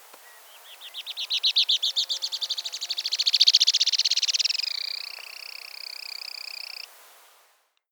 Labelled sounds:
Many-striped Canastero (Asthenes flammulata)
- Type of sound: song
- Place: Paramo de Sumapaz, Colombia
- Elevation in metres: 3800
- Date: 2019-04-19 09:30